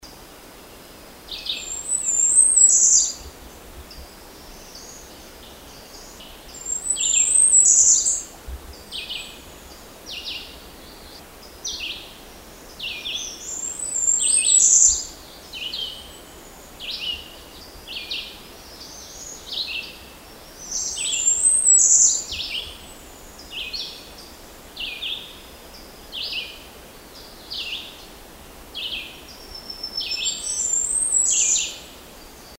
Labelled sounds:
Blackburnian Warbler (Setophaga fusca)
- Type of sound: song
- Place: Cherohala Skyway, West Rattlesnake Trail, Cherokee National Forest, Tennessee, United States
- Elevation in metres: 1200
- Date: 2011-05-29